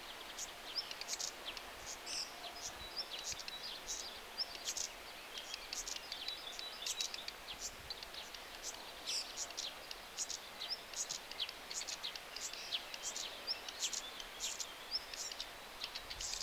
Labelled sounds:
Black Redstart (Phoenicurus ochruros)
- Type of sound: alarm call